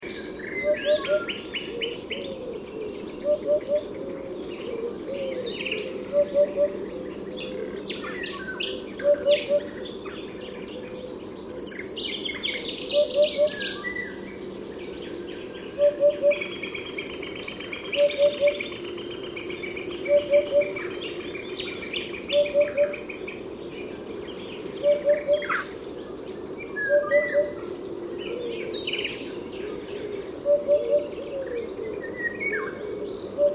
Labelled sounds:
Eurasian Hoopoe (Upupa epops)
- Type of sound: song
- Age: adult
- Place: Alfés, el Segrià, Catalunya, Spain
- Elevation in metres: 220
- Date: 2022-04-29 10:00